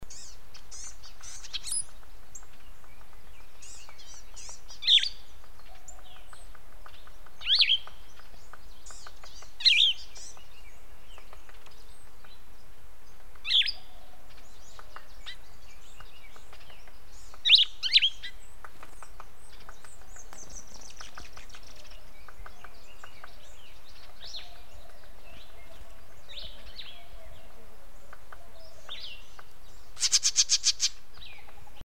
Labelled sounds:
Cassin's Vireo (Vireo cassinii)
- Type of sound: song
- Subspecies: lucasanus
- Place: Rio El Aguajo, near San Antonio de la Sierra, Baja Sur, Mexico
- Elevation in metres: 700
- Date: 2007-03-19 08:00
- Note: involves interaction calls of pair, song, scold; GPS 23° 41.117’ 109° 56.536’